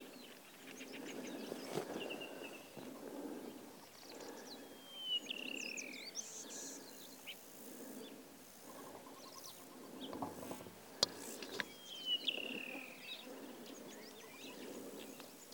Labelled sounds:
African Rock Pipit (Anthus crenatus)
- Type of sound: song
- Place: Hagesdam western hill area, Bloemfontein, Free State, South Africa
- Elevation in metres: 1400
- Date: 2010-04-29 08:30